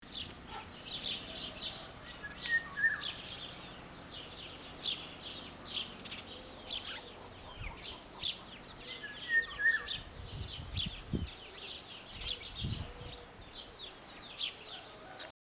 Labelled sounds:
Eurasian Golden Oriole (Oriolus oriolus)
- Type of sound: song
- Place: Toky, Pidvolochys'kyi district, Ternopil's'ka oblast, Ukraine
- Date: 2016-07-23 10:33